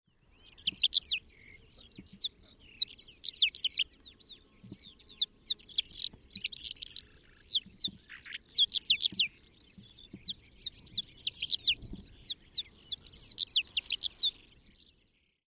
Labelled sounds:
Calandra Lark (Melanocorypha calandra)
- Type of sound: call, flight call
- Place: Qalshengel, Taukum Desert, Kazakhstan
- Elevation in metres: 420
- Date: 2022-05-23 07:00